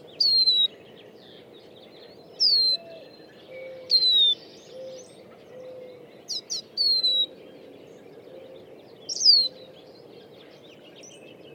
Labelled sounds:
Lesser Goldfinch (Spinus psaltria)
- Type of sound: song